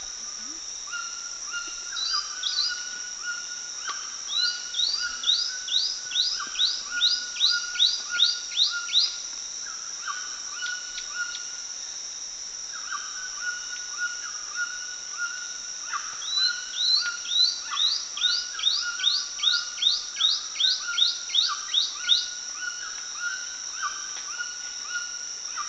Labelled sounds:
Plain-throated Antwren (Isleria hauxwelli)
- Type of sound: song
- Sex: male
- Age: adult
- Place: Ixiamas (near Alto Madidi), Iturralde, Departamento de La Paz, Bolivia
- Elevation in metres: 280
- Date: 2021-10-26 17:38